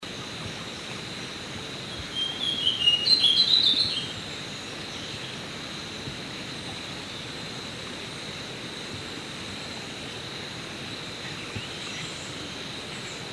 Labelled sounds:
Amazonian Grosbeak (Cyanoloxia rothschildii)
- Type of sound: song
- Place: Zamora-Chinchipe: Río Mayo, Ecuador
- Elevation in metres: 711
- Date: 2004-02-12 15:20